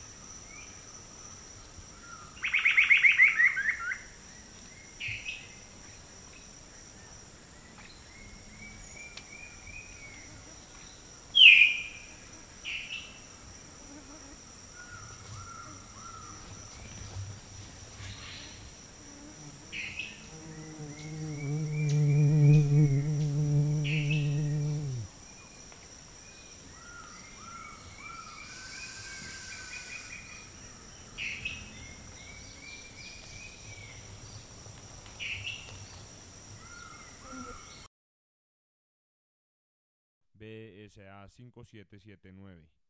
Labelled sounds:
Lawrence's Thrush (Turdus lawrencii)